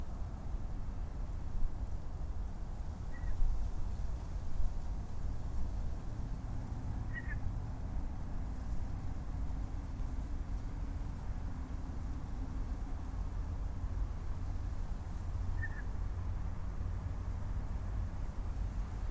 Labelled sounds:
Greater White-fronted Goose (Anser albifrons)
- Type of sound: nocturnal flight call
- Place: Jarrow, County Durham, Great Britain, United Kingdom
- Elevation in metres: 30
- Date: 2020-12-01 02:16